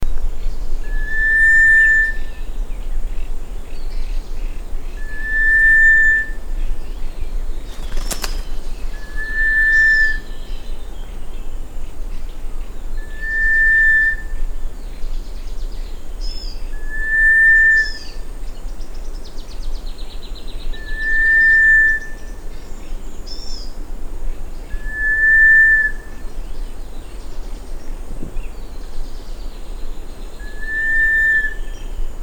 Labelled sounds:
Hook-billed Vanga (Vanga curvirostris)
- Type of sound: song
- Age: adult
- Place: Cap D'Ambre, Madagascar
- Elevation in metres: 20
- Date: 2021-08-11 05:50